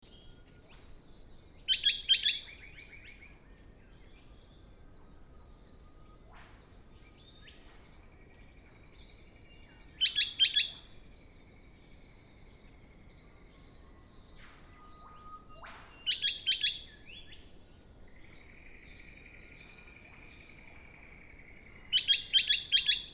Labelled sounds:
Australian Logrunner (Orthonyx temminckii)
- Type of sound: call
- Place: Upper Horseshoe Creek, Kyogle Council, New South Wales, Australia
- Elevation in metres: 1100
- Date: 2020-08-31 07:00
- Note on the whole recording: extracted from soundscape recording